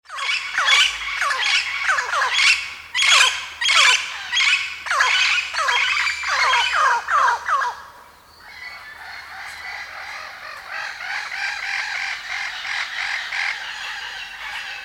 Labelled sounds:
Orange-winged Amazon (Amazona amazonica)
- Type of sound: song
- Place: Reserva Natural da Vale, Linhares, Espírito Santo, Brazil
- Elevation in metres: 40
- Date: 2016-10-29 07:00
- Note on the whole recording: 4 species of Psittacidae singing in the early morning. The forest awakening!